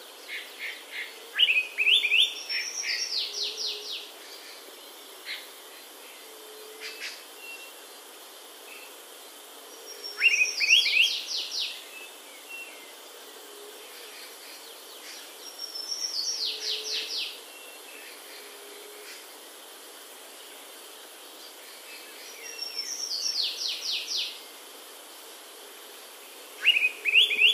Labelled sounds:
Helmeted Manakin (Antilophia galeata)
- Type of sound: song
- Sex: male
- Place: Serra do Cipo, Minas Gerais, Brazil
- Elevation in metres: 950
- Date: 2016-09-29 08:30
- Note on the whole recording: same ind. as XC336683